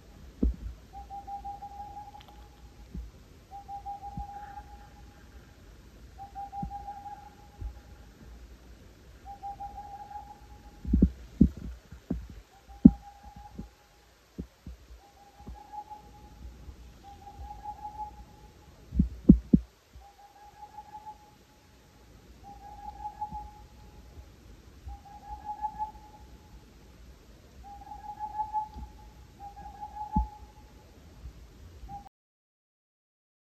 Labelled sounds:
Boreal Owl (Aegolius funereus)